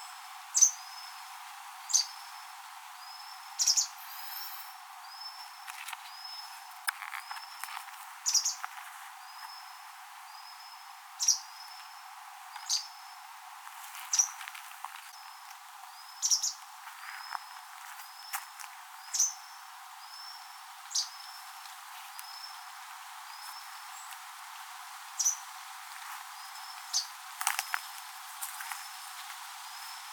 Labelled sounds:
White Wagtail (Motacilla alba)
- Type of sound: call